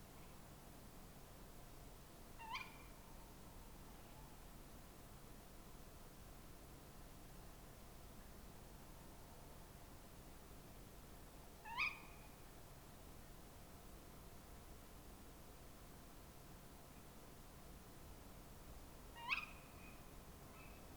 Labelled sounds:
Tawny Owl (Strix aluco)
- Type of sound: call